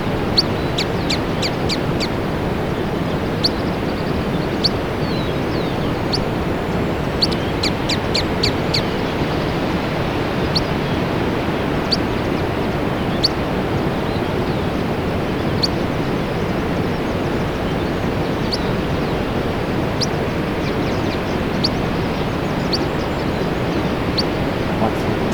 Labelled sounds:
White-throated Tyrannulet (Mecocerculus leucophrys)
- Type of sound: song